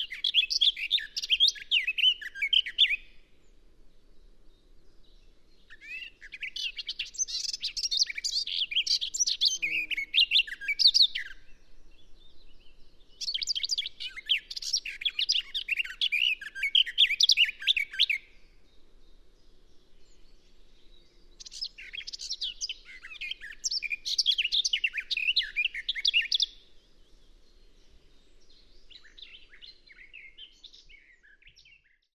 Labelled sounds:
Garden Warbler (Sylvia borin)
- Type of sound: song